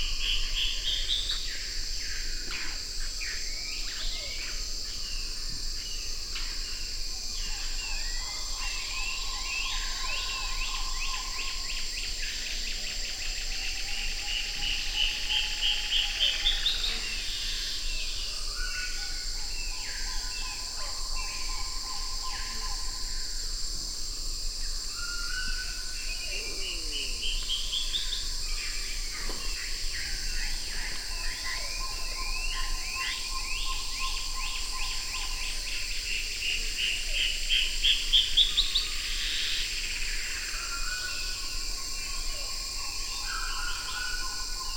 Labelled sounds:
Saturnine Antshrike (Thamnomanes saturninus)